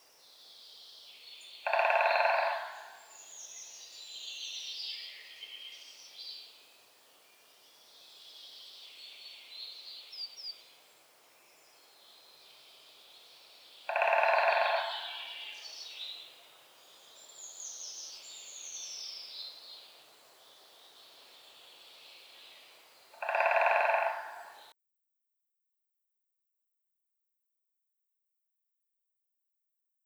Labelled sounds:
Great Spotted Woodpecker (Dendrocopos major)
- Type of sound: drumming